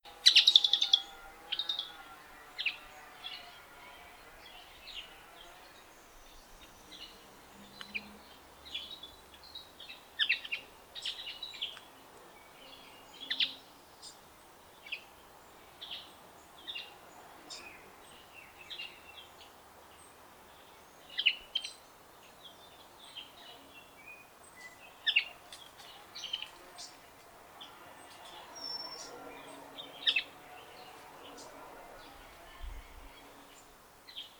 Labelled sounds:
Grey Silky-flycatcher (Ptiliogonys cinereus)
- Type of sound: call
- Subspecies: cinereus
- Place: El Astillero, Reserva Comunal, San Bartolomé Milpas Altas, Sacatepequez, Guatemala
- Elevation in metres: 2300
- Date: 2013-04-19 07:30